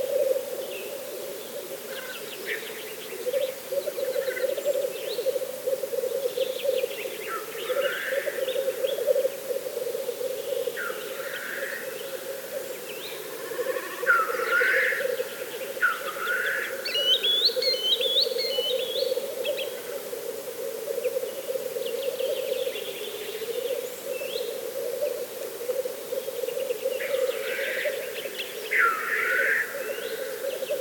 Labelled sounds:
Black Grouse (Lyrurus tetrix)
- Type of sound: song